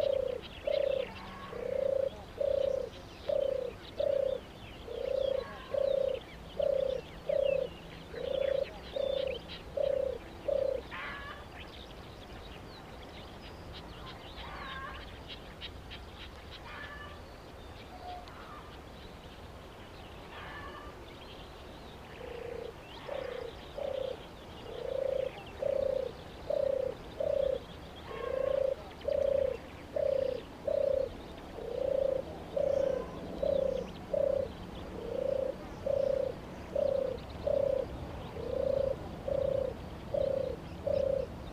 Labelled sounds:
European Turtle Dove (Streptopelia turtur)
- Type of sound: song